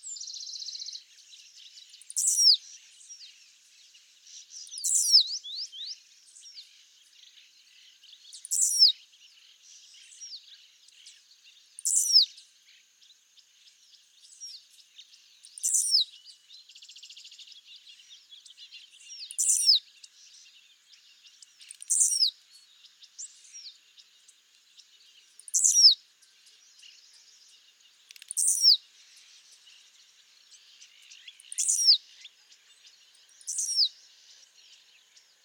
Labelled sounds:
Blue-black Grassquit (Volatinia jacarina)
- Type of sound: song